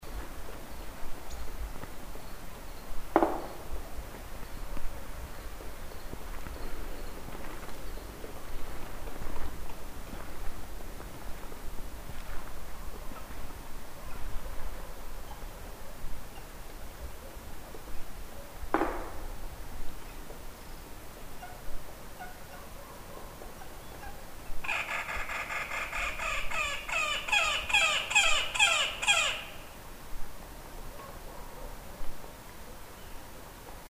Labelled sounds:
Magellanic Woodpecker (Campephilus magellanicus)
- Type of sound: call, drumming, call & drumming
- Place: Refugio Neumeyer, Valle Challhuaco, Bariloche, Rio Negro, Argentina
- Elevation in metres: 1300
- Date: 2012-03-24